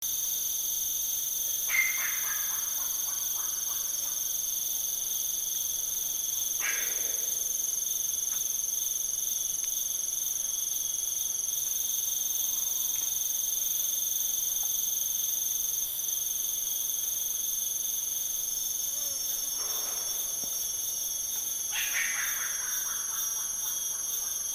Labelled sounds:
Malayan Peacock-Pheasant (Polyplectron malacense)
- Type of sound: call
- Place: Taman Negara, Pahang, Malaysia
- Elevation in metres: 100
- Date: 2010-03-16 11:00